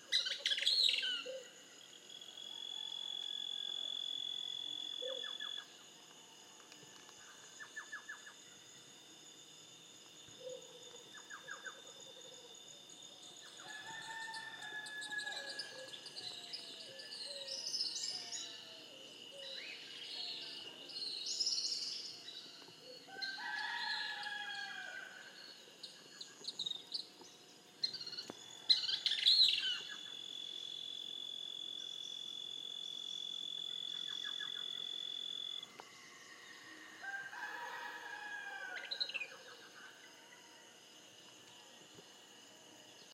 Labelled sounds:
Western Screech Owl (Megascops kennicottii)
- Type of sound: song